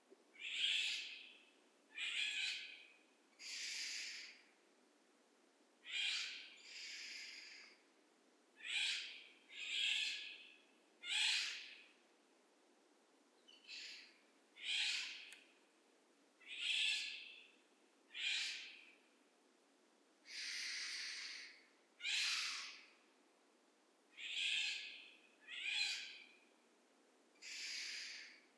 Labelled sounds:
Eurasian Golden Oriole (Oriolus oriolus)
- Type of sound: call